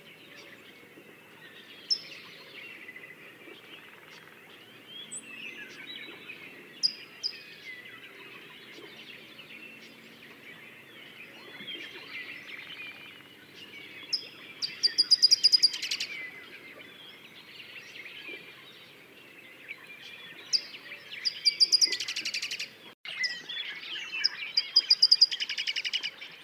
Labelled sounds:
California Towhee (Melozone crissalis)